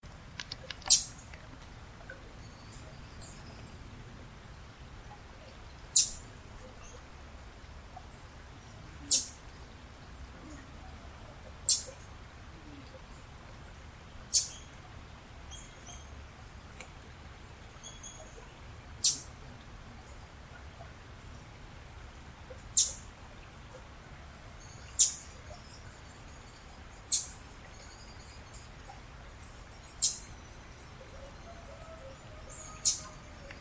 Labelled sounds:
Rufous Gnateater (Conopophaga lineata)
- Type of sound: call
- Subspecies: vulgaris
- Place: Nova Lima, Minas Gerais, Brazil
- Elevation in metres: 1200
- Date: 2017-05-27 08:07